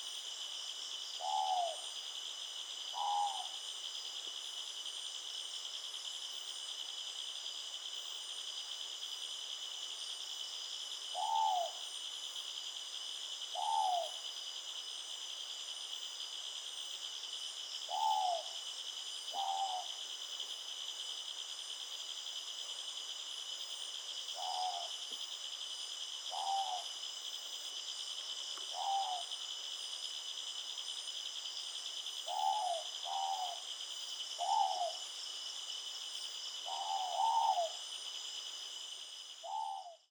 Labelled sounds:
Andaman Hawk-Owl (Ninox affinis)
- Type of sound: song